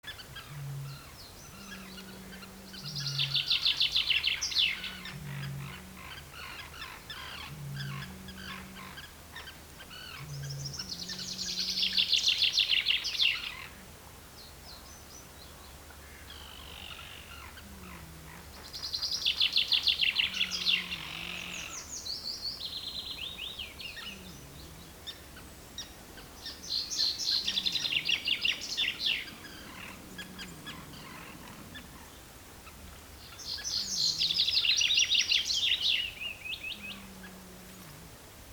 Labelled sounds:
Common Chaffinch (Fringilla coelebs)
- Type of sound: song
- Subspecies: coelebs
- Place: Vorotynsky District, Nizhny Novgorod Oblast, Russian Federation
- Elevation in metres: 60
- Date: 2018-05-12 08:00